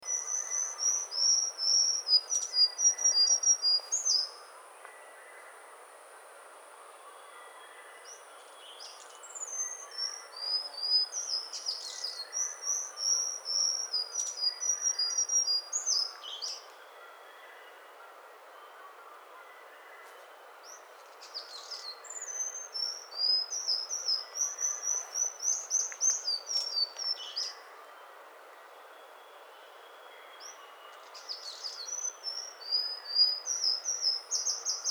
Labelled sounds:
White-gorgeted Flycatcher (Anthipes monileger)
- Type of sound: song
- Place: Eaglenest below Bompu Camp, India
- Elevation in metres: 1400
- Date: 2013-04-29 14:50